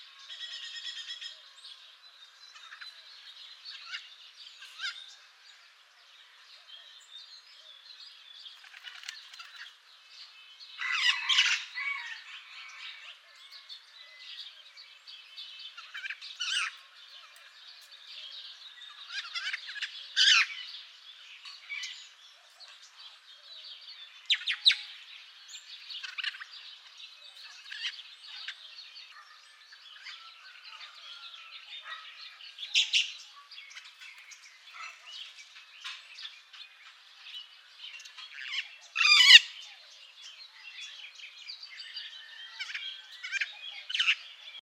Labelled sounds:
White-fronted Amazon (Amazona albifrons)
- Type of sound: call